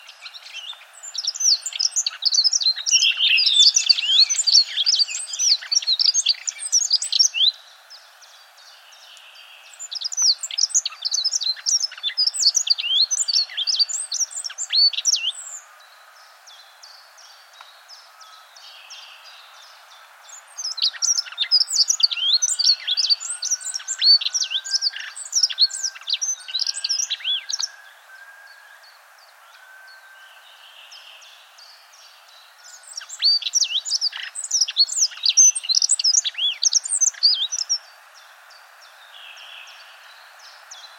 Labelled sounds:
Dunnock (Prunella modularis)
- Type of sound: song
- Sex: male
- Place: Vega, Nordland, Norway
- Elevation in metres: 20
- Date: 2014-06-02 05:30